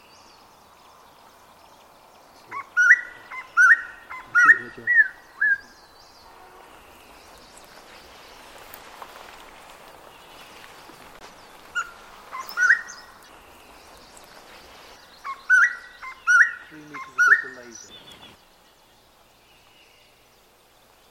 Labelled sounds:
Giant Laughingthrush (Ianthocincla maxima)
- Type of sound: call, song
- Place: Baxi Forest, Sichuan Sheng, China
- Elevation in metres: 3000
- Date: 2015-06-01 09:30